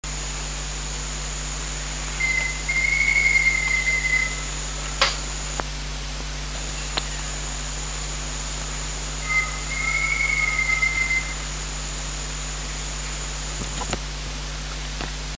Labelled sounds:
Black-faced Antthrush (Formicarius analis)
- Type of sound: song
- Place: Peru Paucarillo, rio Orosa, Loreto, Peru